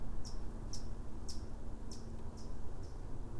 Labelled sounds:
Rivoli's Hummingbird (Eugenes fulgens)
- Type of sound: call
- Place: Mexico, Distrito Federal, LA Cima
- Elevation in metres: 3300
- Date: 2014-01-30 09:30